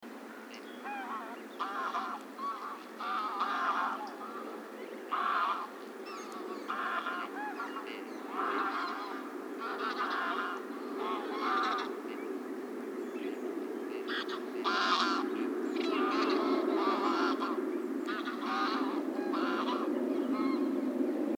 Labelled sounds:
Greylag Goose (Anser anser)
- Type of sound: flight call
- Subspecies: rubrirostris
- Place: Sultanpur Bird Sanctuary, India
- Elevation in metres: 220
- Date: 2013-01-20 08:00
- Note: [flying over and identified as Bar-headed Goose by others, but I think this was a mistake - though I did not look up at the birds myself]